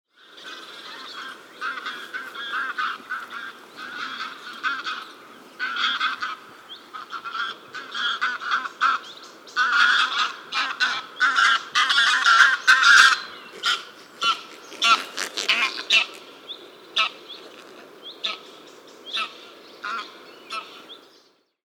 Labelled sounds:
Greylag Goose (Anser anser)
- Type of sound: flight call
- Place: Stange, Hedmark, Norway
- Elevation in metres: 150
- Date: 2019-05-23 12:39